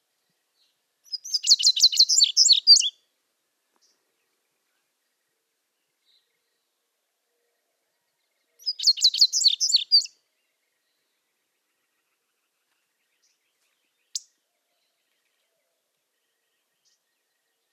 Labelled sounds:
Indigo Bunting (Passerina cyanea)